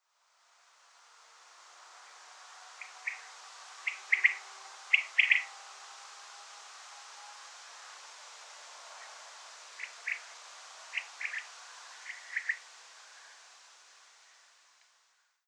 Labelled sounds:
Common Quail (Coturnix coturnix)
- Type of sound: nocturnal flight call, song
- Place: Arnhem, Arnhem, Gelderland, Netherlands
- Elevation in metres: 10
- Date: 2019-05-29 02:28